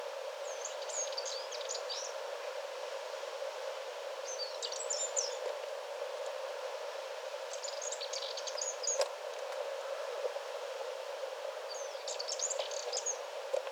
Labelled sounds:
Moltoni's Warbler (Curruca subalpina)
- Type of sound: song
- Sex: male
- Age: adult
- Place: Ensuès-la-Redonne, Bouches-du-Rhône, Provence-Alpes-Côte d'Azur, France
- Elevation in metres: 40
- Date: 2020-04-14 07:00